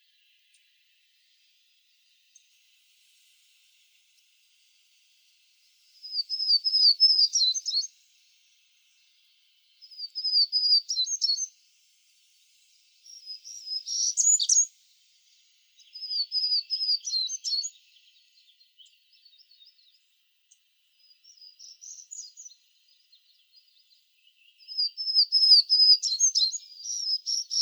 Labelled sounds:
Townsend's Warbler (Setophaga townsendi)